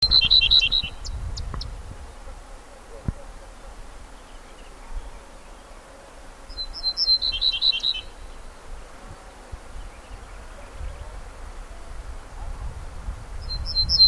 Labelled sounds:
Grey-necked Bunting (Emberiza buchanani)
- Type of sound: song
- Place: Ishak Pasa, Doğubeyazıt, Ağrı Province, Turkey
- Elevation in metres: 2000
- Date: 2013-06-26 18:00